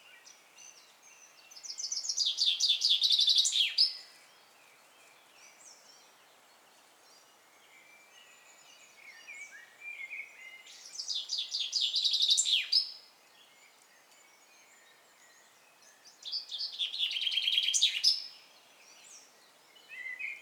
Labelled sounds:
Common Chaffinch (Fringilla coelebs)